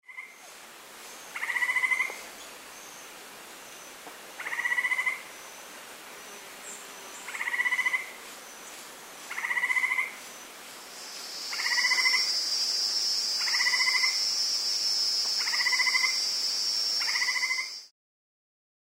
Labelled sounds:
White-crowned Tapaculo (Scytalopus atratus)
- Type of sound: song
- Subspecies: confusus
- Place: PRN Barbas -Bremen // Sendero Yarumal, Colombia
- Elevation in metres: 1700
- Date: 2019-01-03 09:00